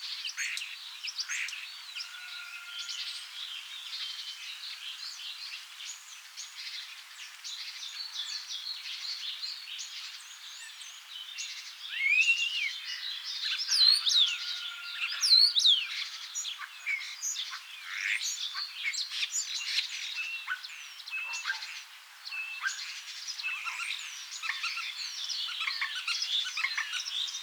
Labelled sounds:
Common Starling (Sturnus vulgaris)
- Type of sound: song